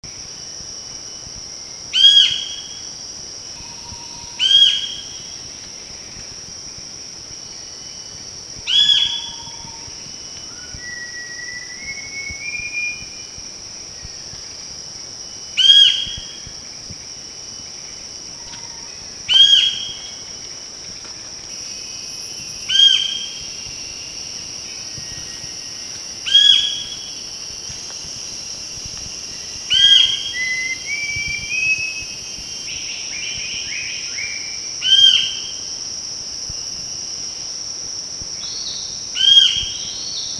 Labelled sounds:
Banded Woodpecker (Chrysophlegma miniaceum)
- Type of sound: call
- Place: Pasoh Forest Reserve, Negeri Sembilan, Malaysia
- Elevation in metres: 90
- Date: 1984-08-03 11:30
- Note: One 10m up in tree in tall secondary forest